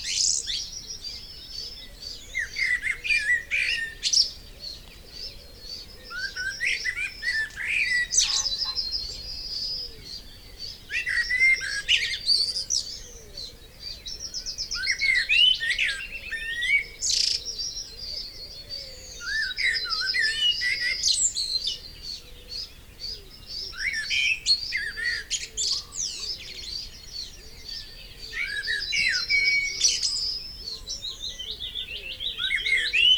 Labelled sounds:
Willow Warbler (Phylloscopus trochilus)